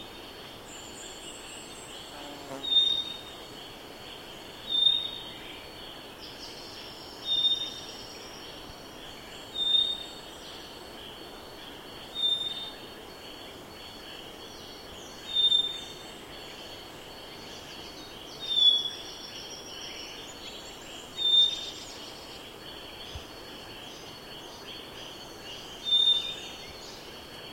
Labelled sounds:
White-vented Whistler (Pachycephala homeyeri)
- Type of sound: call